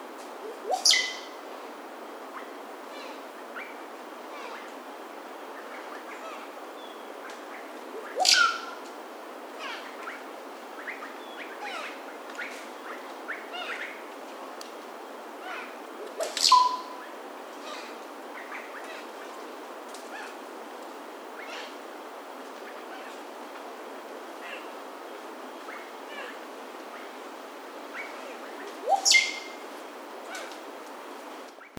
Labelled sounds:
Russet-backed Oropendola (Psarocolius angustifrons)